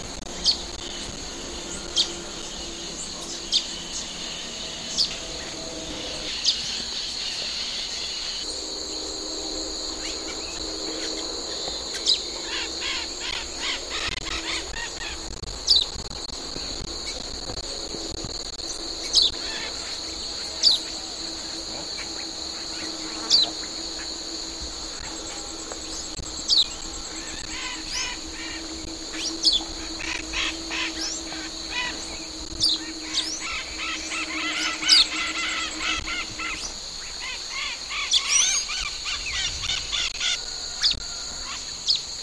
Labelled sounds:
Social Flycatcher (Myiozetetes similis)
- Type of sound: call
- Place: Lago Lindo, San Martin, Peru
- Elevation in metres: 650
- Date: 2014-05-20 07:30